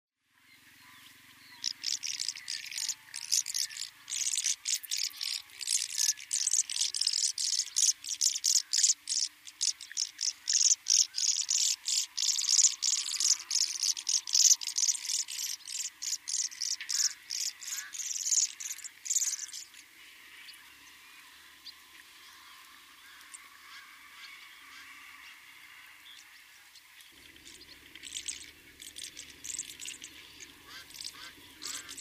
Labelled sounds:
Yellow-billed Oxpecker (Buphagus africanus)